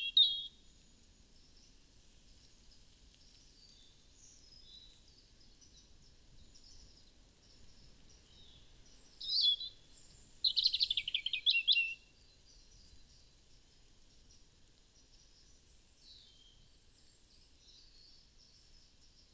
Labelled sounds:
European Robin (Erithacus rubecula)
- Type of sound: song